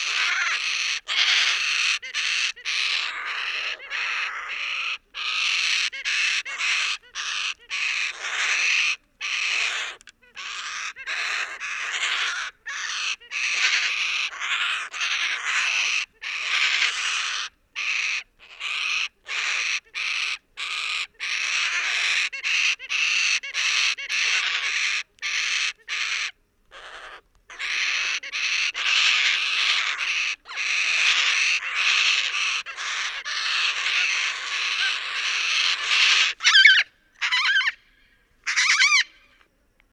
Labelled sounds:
Major Mitchell's Cockatoo (Lophochroa leadbeateri)
- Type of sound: call